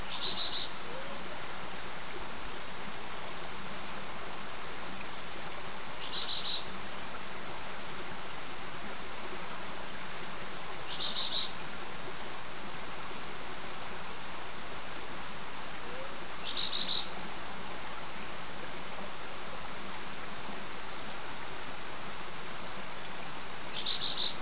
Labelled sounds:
Chestnut-bellied Euphonia (Euphonia pectoralis)
- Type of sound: song
- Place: Rio Bonito de Baixo - Nova Friburgo - RJ, Brazil
- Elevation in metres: 850
- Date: 2014-08-02 12:30